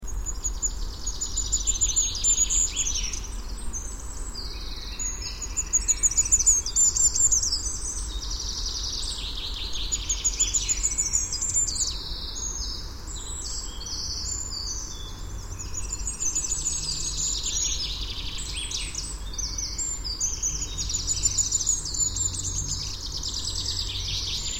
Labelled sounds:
Common Firecrest (Regulus ignicapilla)
- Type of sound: Song
- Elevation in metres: 48
- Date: 2010-05-08 08:00
- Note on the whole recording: Some traffic noise